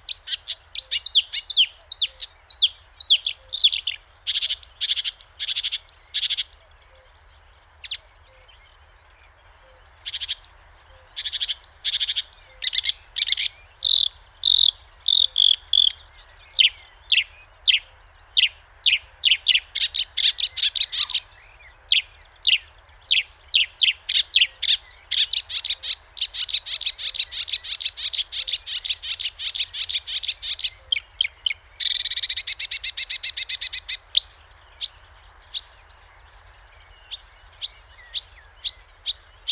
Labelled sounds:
Marsh Warbler (Acrocephalus palustris)
- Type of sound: song